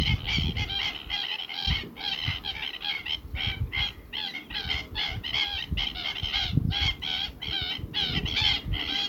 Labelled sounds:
Black-winged Stilt (Himantopus himantopus)
- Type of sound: call
- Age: adult
- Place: Les marais salants (near Porto-Vecchio), Corse-du-Sud, Corsica, France
- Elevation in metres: 0
- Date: 2023-05-19 00:00